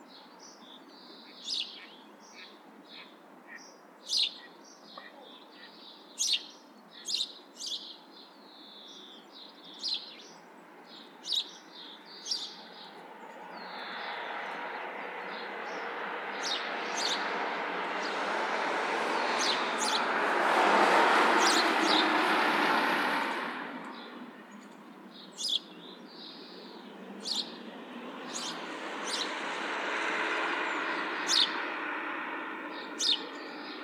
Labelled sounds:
House Sparrow (Passer domesticus)
- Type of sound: call